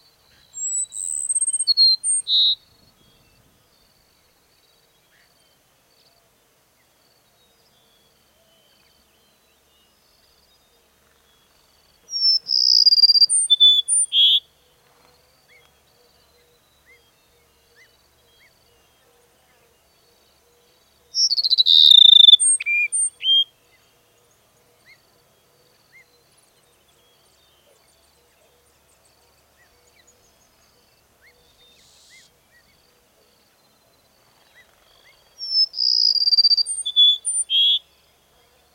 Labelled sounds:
Cassin's Sparrow (Peucaea cassinii)